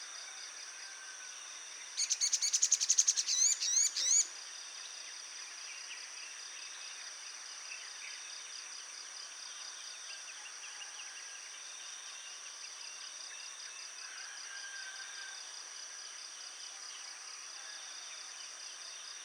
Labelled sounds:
Olive-backed Sunbird (Cinnyris jugularis)
- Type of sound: song
- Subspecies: ornatus
- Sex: male
- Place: Tegenungan, Sukawati, Gianyar Regency, Bali, Indonesia
- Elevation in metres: 70
- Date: 2022-06-07 06:30
- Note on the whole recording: Perched on regular early morning song post in garden in agricultural area. Same bird as XC845706. Normalised, 8dB NR, 12dB HP 1.5kHz